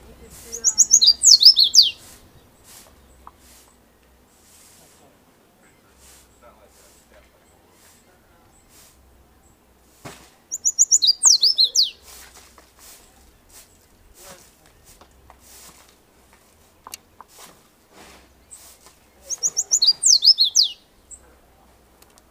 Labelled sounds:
Mangrove Warbler (Setophaga petechia)
- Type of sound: song
- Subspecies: eoa
- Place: Port Royal, St. Andrew, Jamaica
- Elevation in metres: 5
- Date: 2010-04-11 06:05